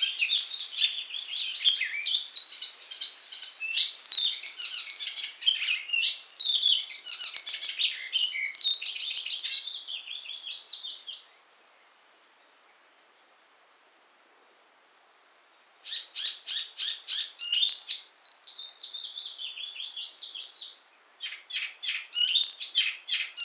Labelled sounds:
Icterine Warbler (Hippolais icterina)